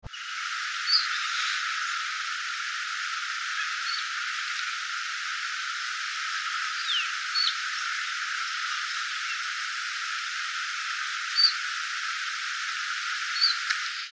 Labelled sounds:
Common Chiffchaff (Phylloscopus collybita)
- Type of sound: call
- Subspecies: tristis
- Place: Saint-Martin-de-Crau, Bouches-du-Rhone, Provence-Alpes-Côte d'Azur, France
- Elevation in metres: 10
- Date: 2014-03-28 09:30
- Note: The same bird since february 27